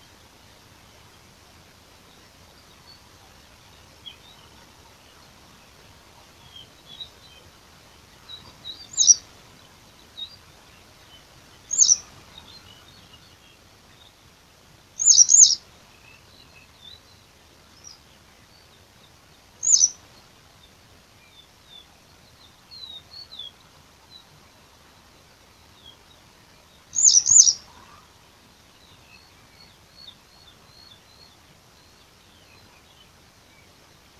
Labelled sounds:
Western Yellow Wagtail (Motacilla flava)
- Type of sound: song